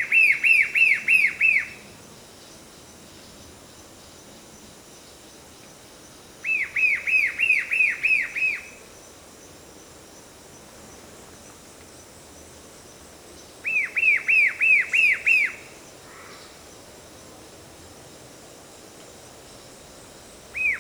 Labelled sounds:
Himalayan Cutia (Cutia nipalensis)